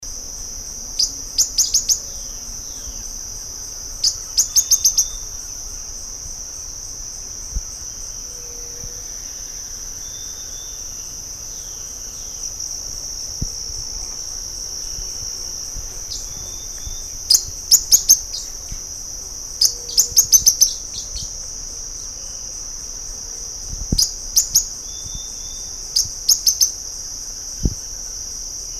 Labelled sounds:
Yellow-lored Tody-Flycatcher (Todirostrum poliocephalum)
- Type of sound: song
- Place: Piracicaba, São Paulo, Brazil
- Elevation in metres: 460
- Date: 2013-02-25 08:30